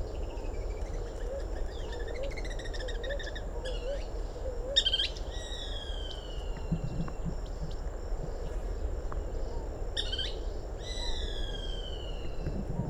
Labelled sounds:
Thick-billed Kingbird (Tyrannus crassirostris)
- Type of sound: call